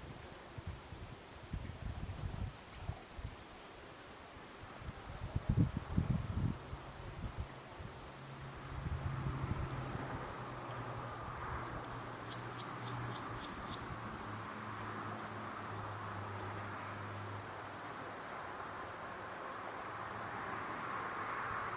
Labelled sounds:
Tit-like Dacnis (Xenodacnis parina)